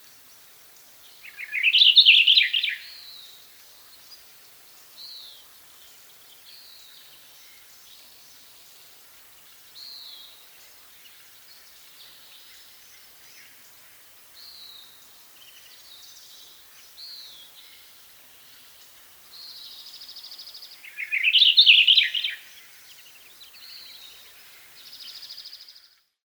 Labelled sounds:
Purple Finch (Haemorhous purpureus)
- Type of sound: song